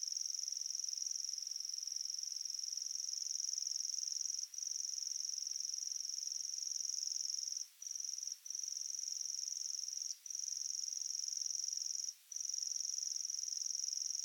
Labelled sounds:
Common Grasshopper Warbler (Locustella naevia)
- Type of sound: song